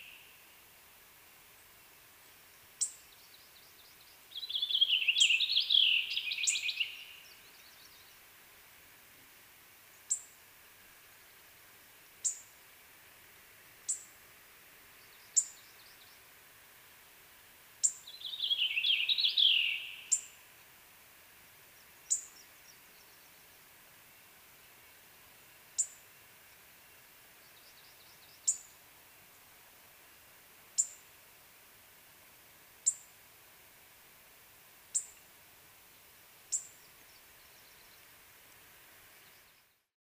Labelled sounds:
Nashville Warbler (Leiothlypis ruficapilla)
- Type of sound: call